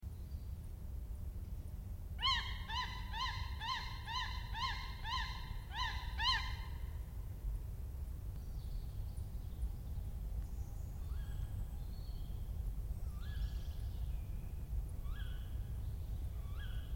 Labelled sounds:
Tawny Owl (Strix aluco)
- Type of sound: call, song
- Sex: female, male
- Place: Souclin, Ain, Auvergne-Rhône-Alpes, France
- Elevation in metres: 850
- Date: 2018-04-17 06:00
- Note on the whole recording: Un couple de hulottes. Nous entendons divers chantset cris